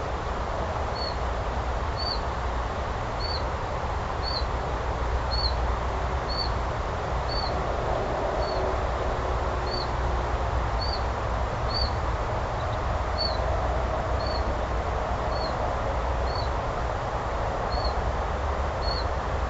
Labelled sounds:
Common Chiffchaff (Phylloscopus collybita)
- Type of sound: call